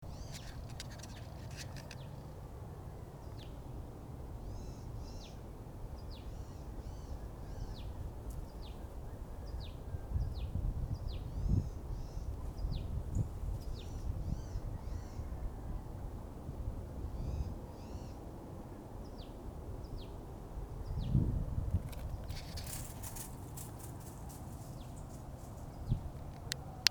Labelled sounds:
Hutton's Vireo (Vireo huttoni)
- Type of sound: call
- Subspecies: oberholseri
- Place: Tijuana River Valley Regional Park, San Diego County, California, United States
- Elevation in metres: 10
- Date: 2015-02-07 15:30
- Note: Riparian habitat in arid region near the coast